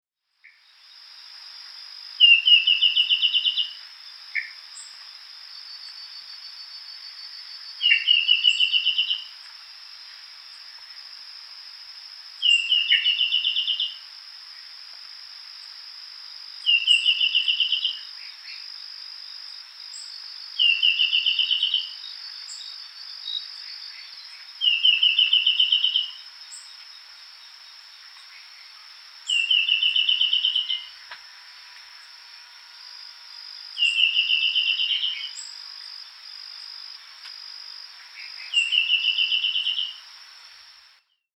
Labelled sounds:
Recurve-billed Bushbird (Clytoctantes alixii)
- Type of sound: song
- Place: RNA Reinita Cielo Azul, San Vicente de Chucurí, Santander, Colombia, 1900m, N
- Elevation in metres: 1900
- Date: 2011-01-30 15:30